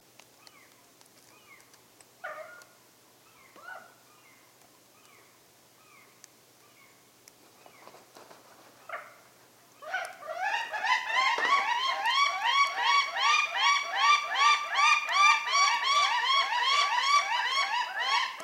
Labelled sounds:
Northern Goshawk (Accipiter gentilis)
- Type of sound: call
- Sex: female, male
- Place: Straumsbukta, Norway
- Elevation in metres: 20
- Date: 2019-04-09 05:00
- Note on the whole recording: ZOOM H5, TELINGA PRO-X, 30 HOUR OVERNIGHT RECORDING